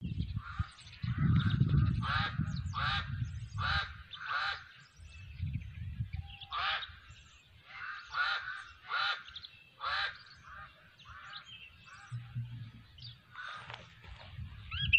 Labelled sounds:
Pied Crow (Corvus albus)
- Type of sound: call
- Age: adult
- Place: Oldonyosambu, Arusha, Tanzania
- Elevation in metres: 1800
- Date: 2020-10-18 8:19